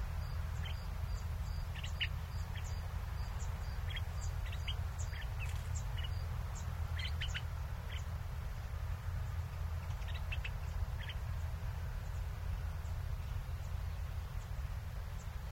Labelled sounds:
Common Bulbul (Pycnonotus barbatus)
- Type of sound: flight call